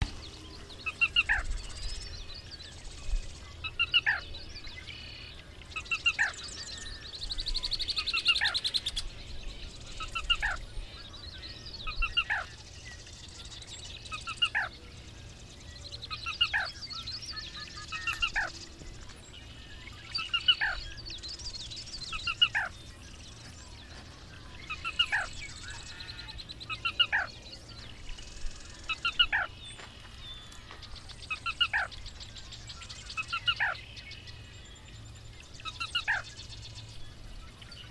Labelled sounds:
Black Rail (Laterallus jamaicensis)
- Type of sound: song
- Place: Lower Latham, Weld County, Colorado, United States
- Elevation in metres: 1400
- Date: 2018-06-06 20:55
- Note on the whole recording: Natural vocalization and same bird from XC419190